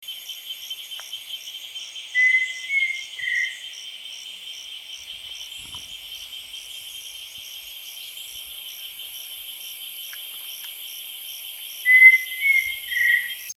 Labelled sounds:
Pheasant Cuckoo (Dromococcyx phasianellus)
- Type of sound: song
- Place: Pipeline Road, Colon, Panama
- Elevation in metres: 150
- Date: 2001-05-21 11:00